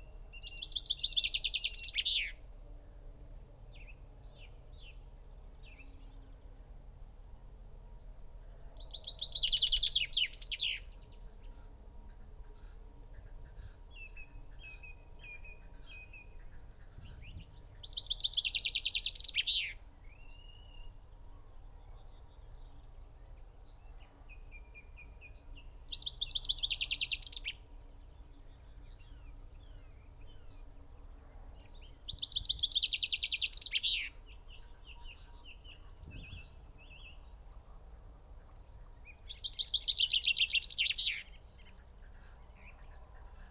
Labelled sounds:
Common Chaffinch (Fringilla coelebs)
- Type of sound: song